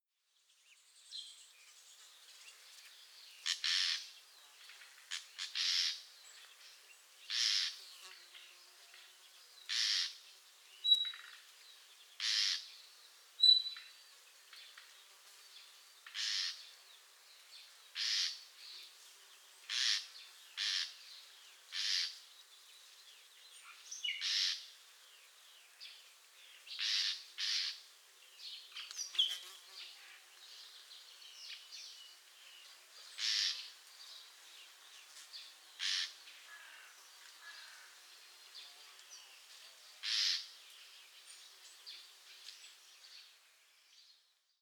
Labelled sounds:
Common Nightingale (Luscinia megarhynchos)
- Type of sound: call
- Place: Tiszaroff, Tiszafüred District, Jász-Nagykun-Szolnok, Hungary
- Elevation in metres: 90
- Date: 2021-07-04 6:45